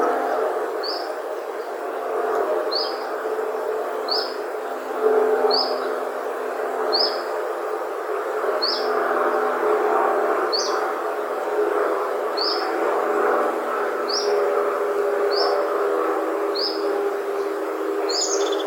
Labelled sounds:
Common Chiffchaff (Phylloscopus collybita)
- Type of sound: call